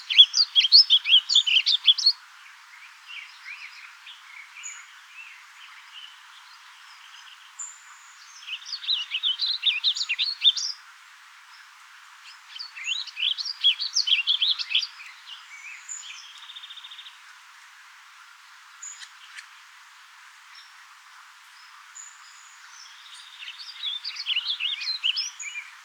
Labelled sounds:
Warbling Vireo (Vireo gilvus)
- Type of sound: song